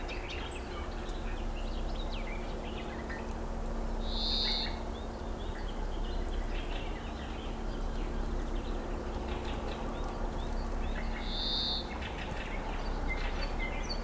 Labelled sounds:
European Greenfinch (Chloris chloris)